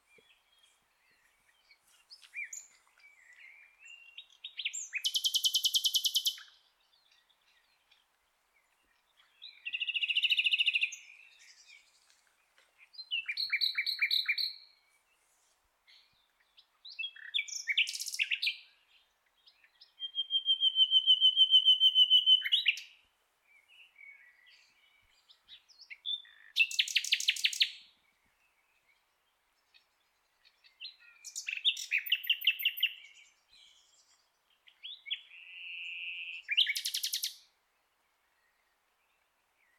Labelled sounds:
Common Nightingale (Luscinia megarhynchos)
- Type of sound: song
- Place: Kvarnbo, Hågaån, Uppsala, Uppland, Sweden
- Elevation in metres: 10
- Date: 2021-05-16 11:30
- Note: Bird sitting just next to the recorder. Recording done with Zoom H5